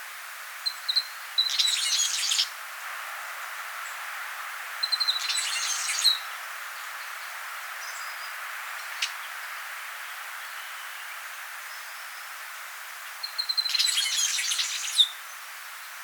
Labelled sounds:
Slender-billed Weaver (Ploceus pelzelni)
- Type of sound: song